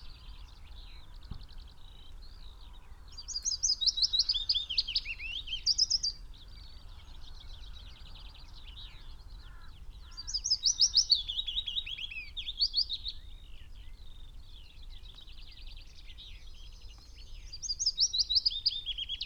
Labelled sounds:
Willow Warbler (Phylloscopus trochilus)
- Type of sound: song